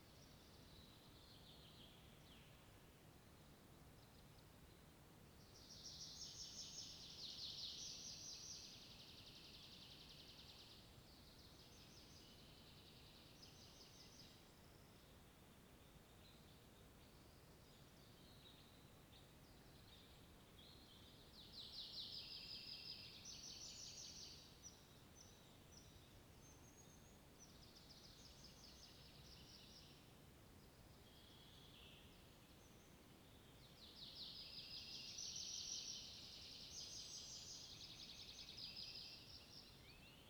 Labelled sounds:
Tree Pipit (Anthus trivialis)
- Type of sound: song